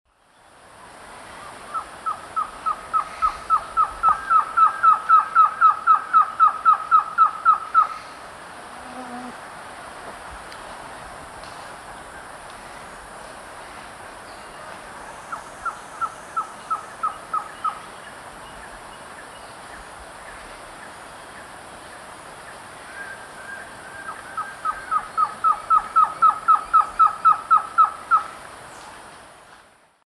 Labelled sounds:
Green-backed Trogon (Trogon viridis)
- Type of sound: song
- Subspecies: viridis
- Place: Sucumbíos: Pañacocha, left (n) bank Río Napo, Ecuador
- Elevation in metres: 230